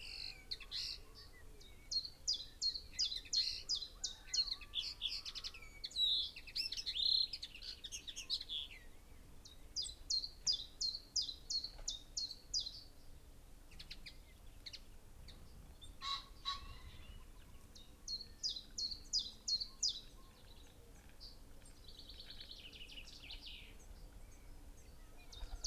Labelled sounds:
Common Chiffchaff (Phylloscopus collybita)
- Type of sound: song